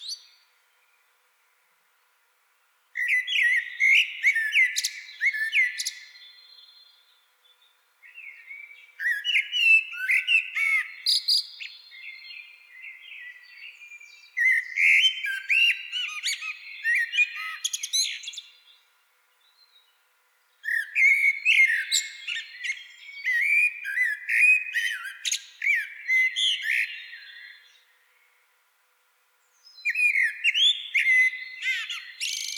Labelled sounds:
Common Blackbird (Turdus merula)
- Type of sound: song